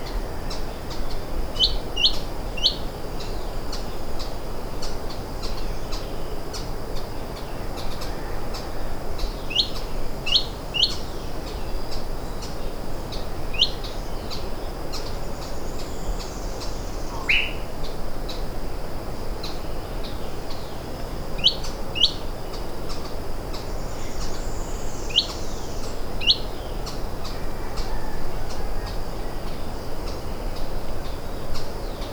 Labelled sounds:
Choco Tyrannulet (Zimmerius albigularis)
- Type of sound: call
- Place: Distrito Metropolitano de Quito, Pichincha, Parroquia Nanegalito, Nueva Granada, Hacienda Los Yumbos, Ecuador
- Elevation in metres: 1600
- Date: 2024-04-07 06:27